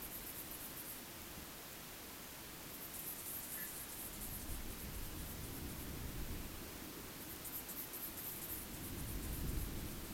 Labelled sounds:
Black-crowned Night Heron (Nycticorax nycticorax)
- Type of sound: nocturnal flight call